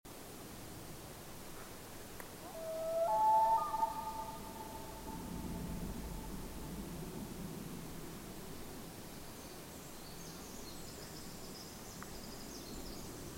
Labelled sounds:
Common Loon (Gavia immer)
- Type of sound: call
- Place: Brown Lake, Skookumchuck Narrows Provincial Park, Sunshine Coast, British Columbia, Canada
- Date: 2018-06-14 11:07
- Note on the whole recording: Two wail calls (at 0:02 and 0:37) from a single bird on the far side of Brown Lake. A pair was seen at close range here about one and a half hour later. Cloudy weather. Temperate rainforest. Pacific Wren song and the distant sound of the rapids in the background. Recorded with internal microphone of Edirol R09-HR